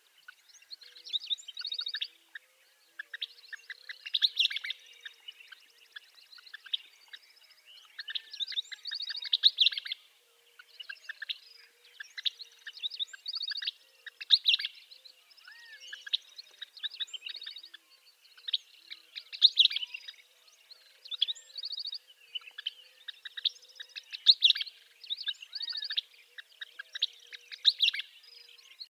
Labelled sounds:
Western Kingbird (Tyrannus verticalis)
- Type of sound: dawn song